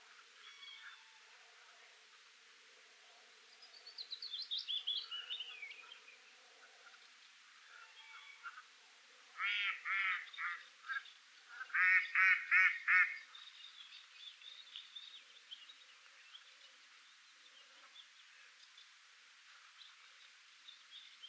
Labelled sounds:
Willow Warbler (Phylloscopus trochilus)
- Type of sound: song
- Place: Strängnäs Municipality, Södermanland County, Sweden
- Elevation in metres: 10
- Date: 2022-08-27 7:50